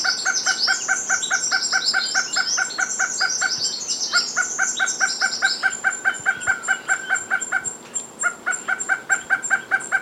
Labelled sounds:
Utcubamba Tapaculo (Scytalopus intermedius)
- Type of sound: song